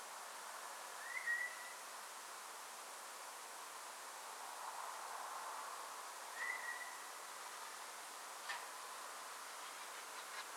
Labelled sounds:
Eurasian Curlew (Numenius arquata)